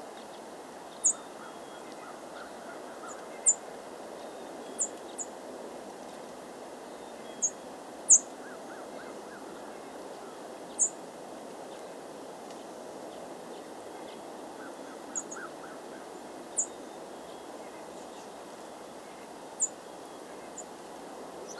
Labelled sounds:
American Tree Sparrow (Spizelloides arborea)
- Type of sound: call